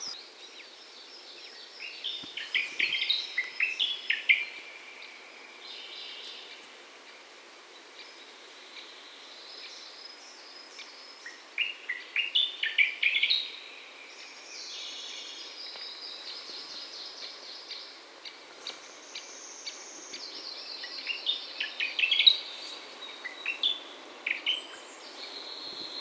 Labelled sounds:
Gray's Grasshopper Warbler (Helopsaltes fasciolatus)
- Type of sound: song
- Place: Bol'shaya Rechka, Irkutsky District, Irkutskaya oblast', Russian Federation
- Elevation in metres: 460
- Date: 2019-06-18 11:00